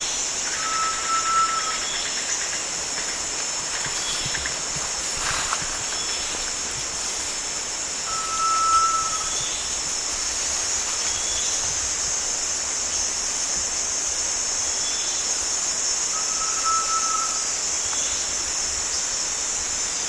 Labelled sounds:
Black-crowned Pitta (Erythropitta ussheri)
- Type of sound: song
- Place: Tabin Wildlife Preserve, Lahad Datu, Sabah, Malaysia
- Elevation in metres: 280
- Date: 2013-08-24 10:00
- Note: Distant bird thought at first to be Giant but the song seems more whistled rather than cried. A short version of Black-crowned possibly